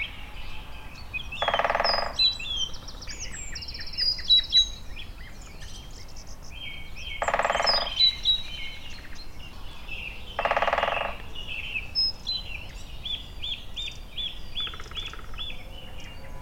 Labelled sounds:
Great Spotted Woodpecker (Dendrocopos major)
- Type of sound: drumming